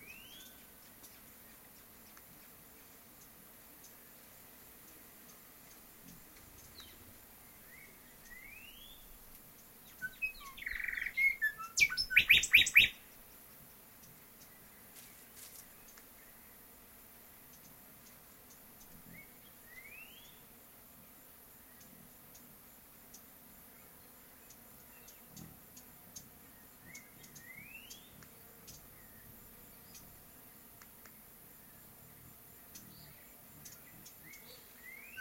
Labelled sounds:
Sinaloa Wren (Thryophilus sinaloa)
- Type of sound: song